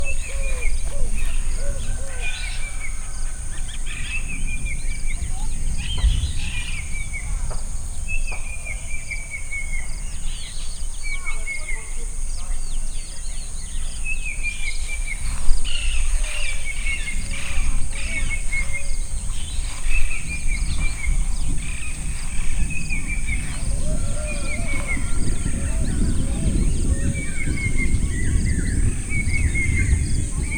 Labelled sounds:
Banded Bay Cuckoo (Cacomantis sonneratii)
- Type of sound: call
- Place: Kankrajhore, India
- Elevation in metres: 260
- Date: 2023-03-19 15:00